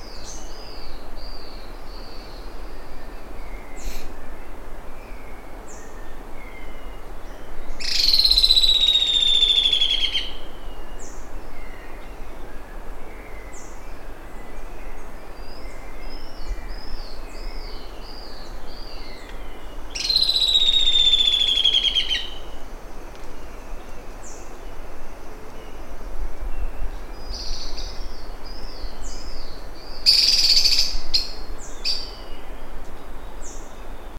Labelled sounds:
Rufous-breasted Leaftosser (Sclerurus scansor)